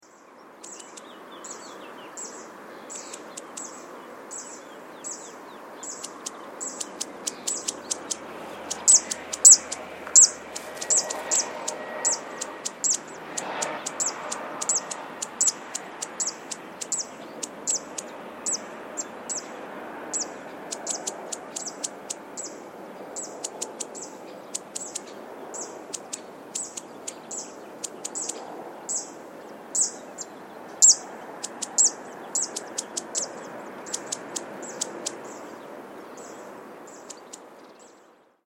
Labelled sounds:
Zitting Cisticola (Cisticola juncidis)
- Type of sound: alarm call from a juvenile perched on a reed, an adult flying over it
- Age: adult, juvenile
- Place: Brañas de Laíño, Dodro, A Coruña, Galicia, Spain
- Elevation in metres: 0
- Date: 2020-07-03 09:00